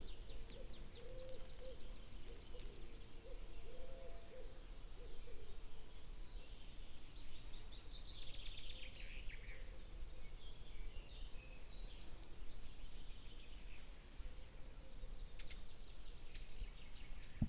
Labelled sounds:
Common Wood Pigeon (Columba palumbus)
- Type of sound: song
- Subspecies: azorica
- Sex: male
- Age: adult
- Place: Poços (near Santo Antonio), São Roque do Pico, Azores, Portugal
- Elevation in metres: 120
- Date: 2023-04-18 08:45